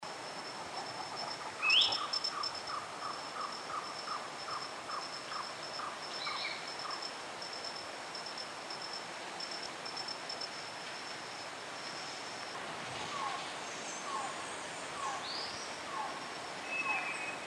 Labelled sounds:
Pearly-breasted Cuckoo (Coccyzus euleri)
- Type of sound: call, song
- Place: Estação Ecológica de Murici, Murici, Alagoas, Brazil
- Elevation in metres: 600
- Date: 2017-11-03 7:15
- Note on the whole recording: DCB 742-4